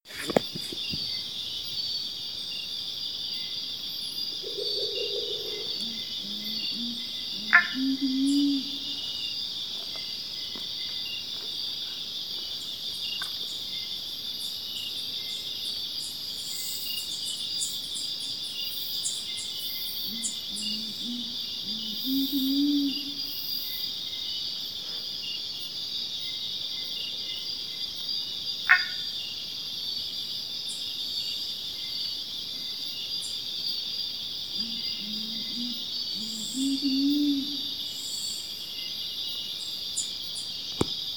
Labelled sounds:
Nocturnal Curassow (Nothocrax urumutum)
- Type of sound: song
- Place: Reserva Natural La Isla Escondida, Orito, Putumayo, Colombia
- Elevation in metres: 850
- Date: 2019-05-04 03:27
- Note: One of several birds that where calling during the night. We where rigth below the tree where the bird was but were unable to see it